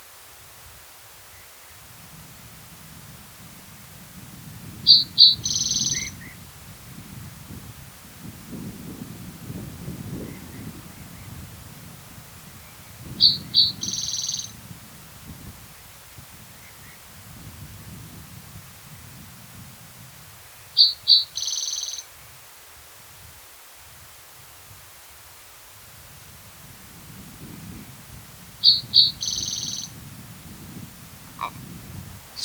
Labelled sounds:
Spotted Towhee (Pipilo maculatus)
- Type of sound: song
- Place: Big Trees CG), Inyo County, California, United States
- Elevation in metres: 2300
- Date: 2022-04-26 09:00